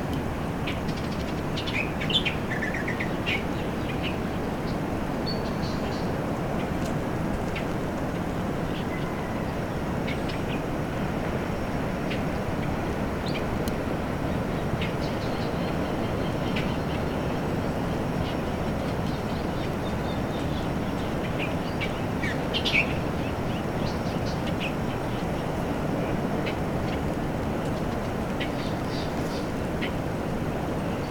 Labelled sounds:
Nauru Reed Warbler (Acrocephalus rehsei)
- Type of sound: song